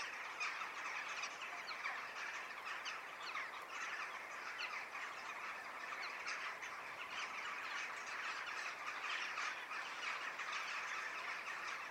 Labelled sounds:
Western Jackdaw (Coloeus monedula)